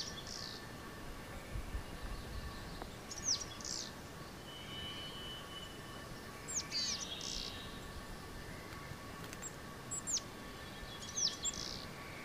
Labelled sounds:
Boreal Chickadee (Poecile hudsonicus)